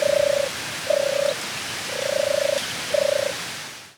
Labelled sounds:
European Turtle Dove (Streptopelia turtur)
- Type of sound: song
- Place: Entroncamento da Ribeira da Assêca e Pego do Inferno, Tavira, Faro, Portugal
- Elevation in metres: 10
- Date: 2020-05-26 09:11